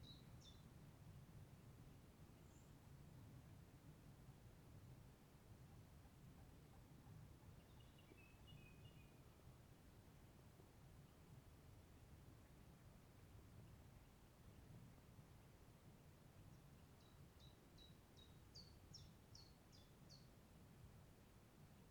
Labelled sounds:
Common Chiffchaff (Phylloscopus collybita)